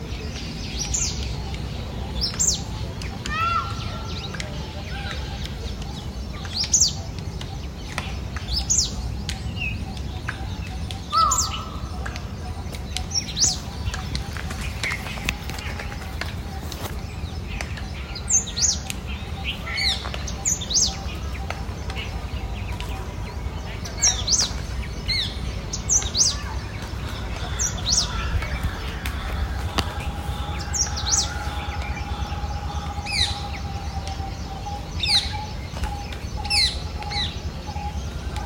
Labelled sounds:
Tytler's Leaf Warbler (Phylloscopus tytleri)
- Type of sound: song
- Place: Bhondsi Nature Park, Gurugram, Haryana, India
- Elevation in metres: 280
- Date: 2023-03-30 06:30
- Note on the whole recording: Spent 45 minutes observing this individual. Overall a very slow moving warbler which preferred to keep to the low undergrowth and mid-level canopy as it foraged. Ventured to the high canopy only 2-3 times. Was singing intermittently for almost 40 minutes. Olive-green upperparts, no wing bar, long white supercilium, dark legs and, thin, needle-like dark bill with orange base